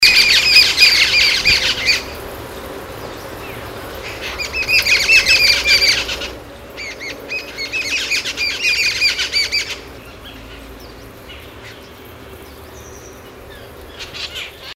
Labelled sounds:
Jungle Babbler (Argya striata)
- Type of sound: call
- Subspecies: striata
- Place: Sultanpur Bird Sanctuary, India
- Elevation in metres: 220
- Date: 2012-11-02 14:00
- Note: Several birds moving through understory at the edge of the park